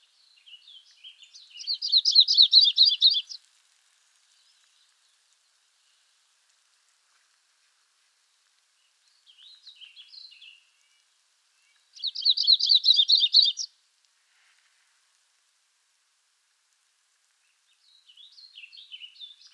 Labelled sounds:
Audubon's Warbler (Setophaga auduboni)
- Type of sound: song